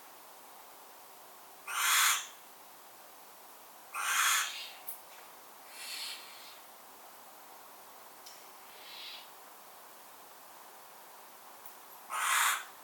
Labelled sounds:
Western Barn Owl (Tyto alba)